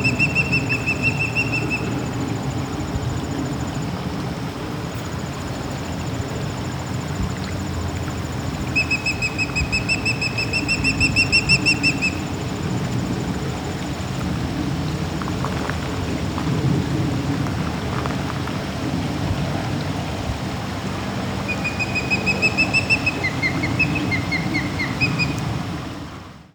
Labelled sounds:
Western Osprey (Pandion haliaetus)
- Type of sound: begging call